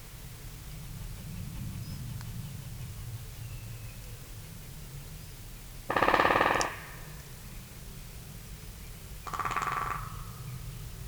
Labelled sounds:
Great Spotted Woodpecker (Dendrocopos major)
- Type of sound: drumming